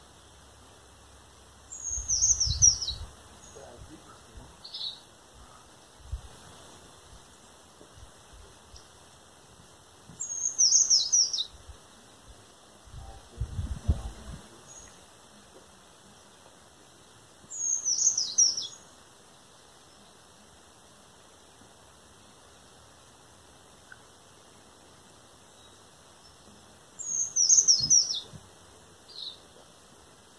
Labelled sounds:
Brown Creeper (Certhia americana)
- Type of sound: song
- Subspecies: albescens
- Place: Hereford, Cochise County, Arizona, United States
- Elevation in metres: 2200
- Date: 2018-07-22 11:00